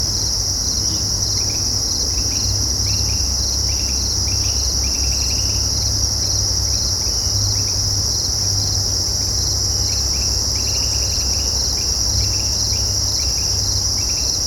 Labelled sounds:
Carolina Wren (Thryothorus ludovicianus)
- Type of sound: call
- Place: Hawk Rise Sanctuary (near Linden), Union County, New Jersey, United States
- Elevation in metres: 0
- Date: 2019-08-28 08:00